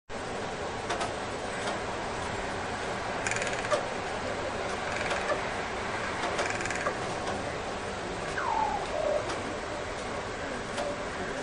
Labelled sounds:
Hooded Crow (Corvus cornix)
- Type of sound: song
- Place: Cherepovets, gorod Cherepovets, Vologodskaya oblast', Russian Federation
- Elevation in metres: 120
- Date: 2006-03-16 15:30